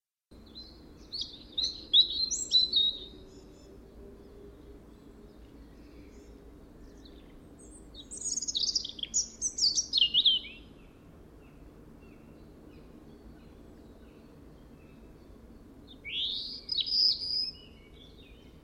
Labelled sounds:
European Robin (Erithacus rubecula)
- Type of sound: song
- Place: Lokot, Eastern Bohemia, Czech Republic
- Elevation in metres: 300
- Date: 2010-04-07 16:50